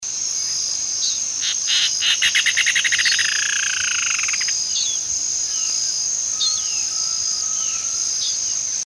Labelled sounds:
White-bellied Spinetail (Mazaria propinqua)
- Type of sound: song
- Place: Pastaza: Isla Sharamentsa, Río Pastaza, Ecuador
- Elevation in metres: 260
- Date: 1996-10-23 07:00